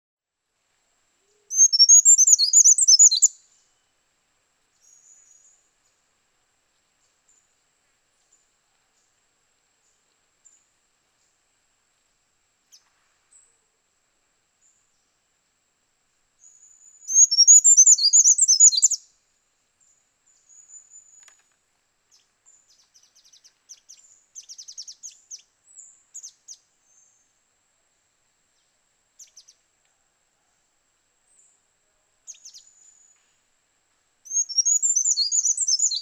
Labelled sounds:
Togian White-eye (Zosterops somadikartai)
- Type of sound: call, song
- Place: Sandy Bay - Malenge Village trail, Malenge, Togian Islands, Indonesia
- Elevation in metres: 30
- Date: 2019-12-24 12:00
- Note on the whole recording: Songs and a few calls from a pair of birds in tall scrub at the edge of a coconut plantation